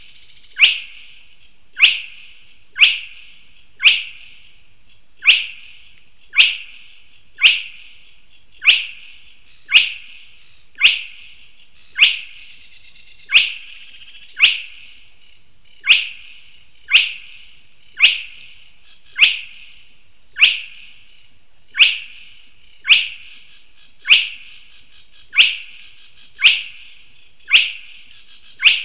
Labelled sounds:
Spotted Crake (Porzana porzana)
- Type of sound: song